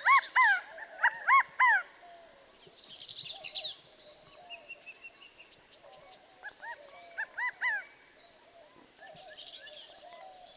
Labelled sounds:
California Quail (Callipepla californica)